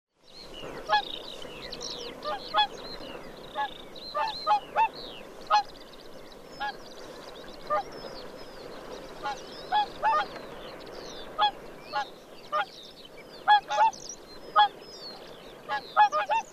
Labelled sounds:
Whooper Swan (Cygnus cygnus)
- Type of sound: call
- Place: Maishukur, Kazakhstan
- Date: 2023-05-29 09:00